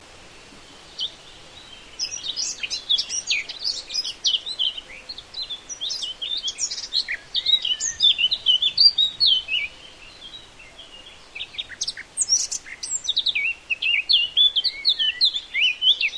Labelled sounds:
Eurasian Blackcap (Sylvia atricapilla)
- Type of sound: song
- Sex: male
- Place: Arrondissement de Poitiers (near Saint-Martin-la-Pallu), Vienne, Nouvelle-Aquitaine, France
- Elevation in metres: 80
- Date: 2021-05-12 12:00